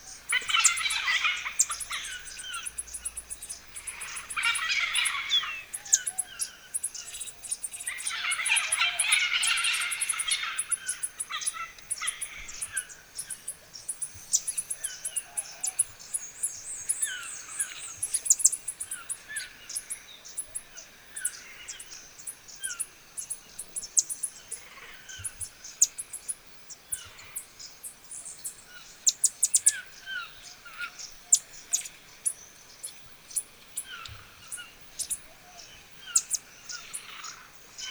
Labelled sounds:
Spotted Tanager (Ixothraupis punctata)
- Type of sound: Call